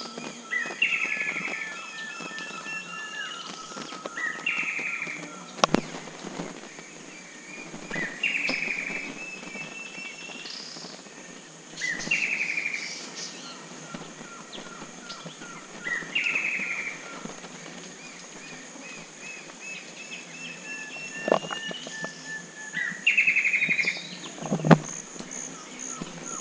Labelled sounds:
Blue-necked Jacamar (Galbula cyanicollis)
- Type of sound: song